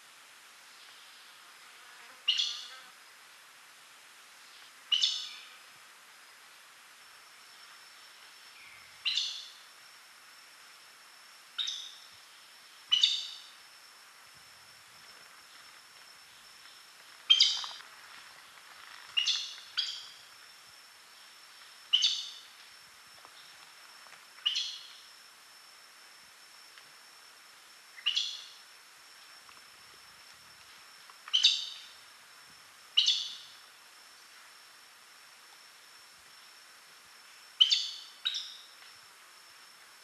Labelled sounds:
Black-necked Aracari (Pteroglossus aracari)
- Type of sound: call